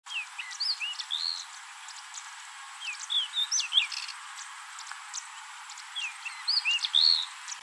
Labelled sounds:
Pied Bush Chat (Saxicola caprata)
- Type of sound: song
- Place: Tambon Mae San, Amphoe Hang Chat, Chang Wat Lampang, Thailand
- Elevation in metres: 280
- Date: 2017-09-09 11:30